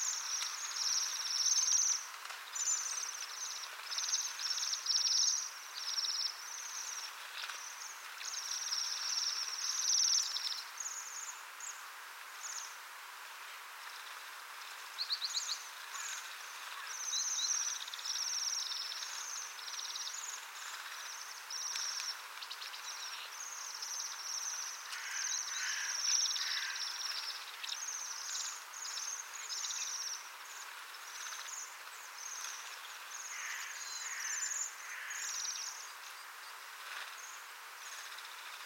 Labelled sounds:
Bohemian Waxwing (Bombycilla garrulus)